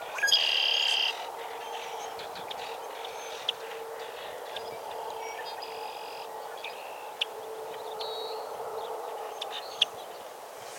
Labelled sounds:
Red-winged Blackbird (Agelaius phoeniceus)
- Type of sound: song